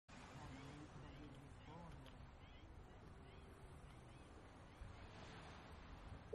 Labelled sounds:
Black-winged Stilt (Himantopus himantopus)
- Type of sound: call, flight call
- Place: Foce del fiume Entella, Chiavari-Lavagna (GE), Italy
- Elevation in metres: 0
- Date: 2017-04-08 16:30
- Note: Five individuals on migration